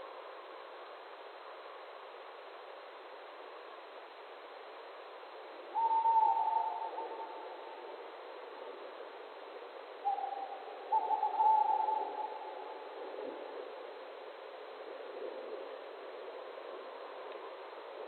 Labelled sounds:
Tawny Owl (Strix aluco)